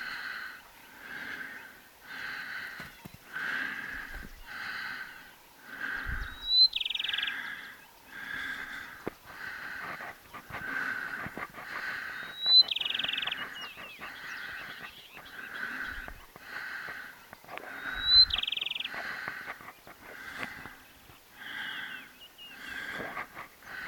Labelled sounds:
African Rock Pipit (Anthus crenatus)
- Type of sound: song